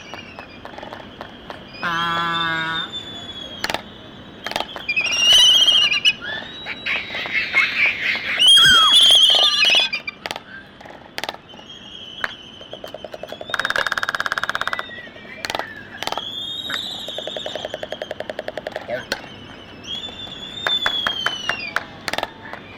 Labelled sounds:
Laysan Albatross (Phoebastria immutabilis)